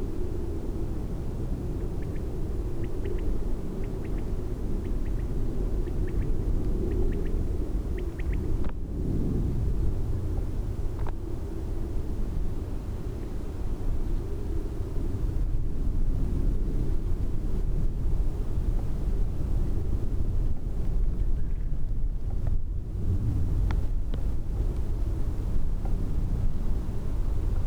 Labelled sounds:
Common Quail (Coturnix coturnix)
- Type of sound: nocturnal flight call
- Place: Fléron, Liège, Wallonie, Belgium
- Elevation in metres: 200
- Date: 2022-05-31 02:15